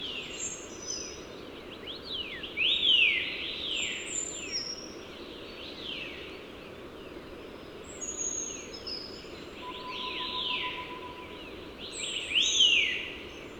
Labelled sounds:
Snowy-browed Flycatcher (Ficedula hyperythra)
- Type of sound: call
- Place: Lalashan, Taiwan
- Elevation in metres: 1600
- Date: 2021-04-07 08:30